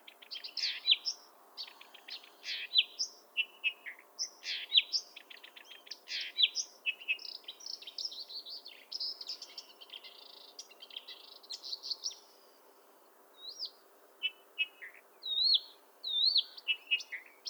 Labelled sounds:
Blyth's Reed Warbler (Acrocephalus dumetorum)
- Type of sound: song